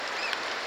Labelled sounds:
Eurasian Oystercatcher (Haematopus ostralegus)
- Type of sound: nocturnal flight call
- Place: Île-de-Sein, Finistère, Bretagne, France
- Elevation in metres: 0
- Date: 2019-10-08 01:00